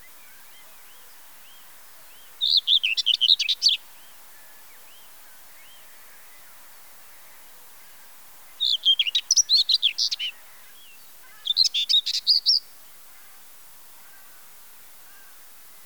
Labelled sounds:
Common Whitethroat (Curruca communis)
- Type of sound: song
- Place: Kiesgrube Thaining (near Vilgertshofen), Landsberg/Lech, Oberbayern, Bayern, Germany
- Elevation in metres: 700
- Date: 2016-05-10 07:33
- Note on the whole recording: this bird couldn't stop singing while I watched the ground. For me the numerous variations of its phrases are very interesting. In 2:12 when it starts flying it sings a special very interesting phrase. Whitethroats are rare in our area, I heard this species first time this year, may be its was passing through. Same bird as in XC327196, XC327197, XC316100, XC316106, XC316107, XC316132